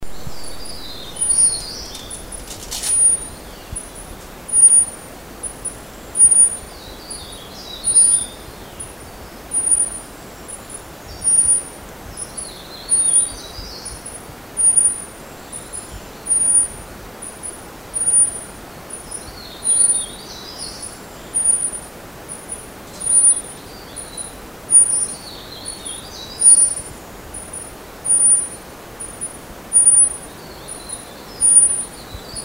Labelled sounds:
Bornean Stubtail (Urosphena whiteheadi)
- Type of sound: song
- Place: Mount Kinabalu, Bukit Ular trail, Sabah, Borneo, Malaysia
- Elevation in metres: 1700
- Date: 2009-08-15
- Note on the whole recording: Popped up after some play back then sang for the next couple of minutes from cover